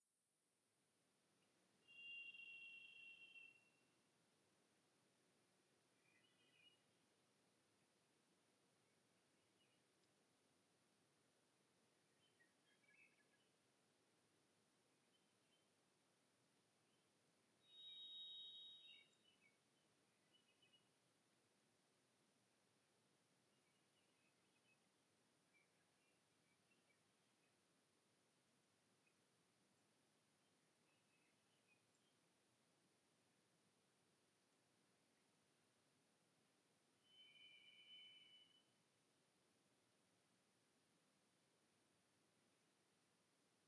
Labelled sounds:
Varied Thrush (Ixoreus naevius)
- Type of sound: song
- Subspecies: meruloides
- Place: Yukon, Unorganized, Yukon, Yukon Territory, Canada
- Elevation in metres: 1000
- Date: 2017-06-12 00:30